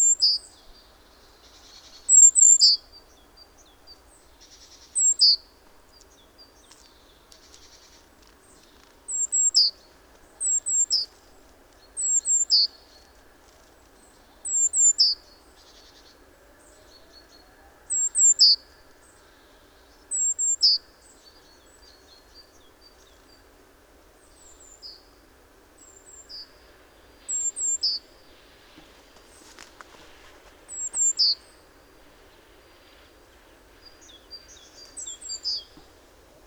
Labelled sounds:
Great Tit (Parus major)
- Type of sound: alarm call